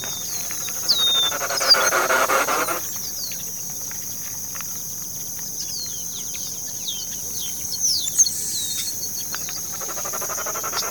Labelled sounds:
South American Snipe (Gallinago paraguaiae)
- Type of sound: flight call
- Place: Tremembé, São Paulo, Brazil
- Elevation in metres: 550
- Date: 2019-01-16 08:30